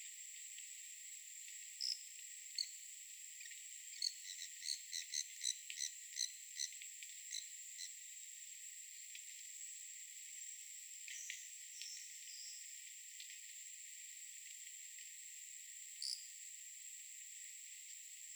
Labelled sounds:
Black-capped Pygmy Tyrant (Myiornis atricapillus)